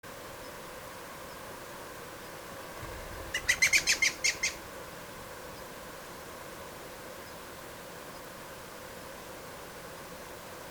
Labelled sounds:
Dusky Thrush (Turdus eunomus)
- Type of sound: call
- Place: Momskiy Natsional'nyy Ulus, Sakha Republic, Russian Federation
- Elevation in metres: 500
- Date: 2021-06-12 16:00